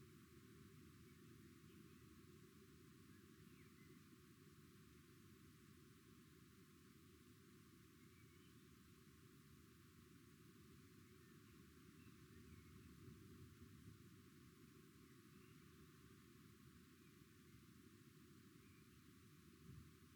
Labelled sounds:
Common Blackbird (Turdus merula)
- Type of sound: dawn song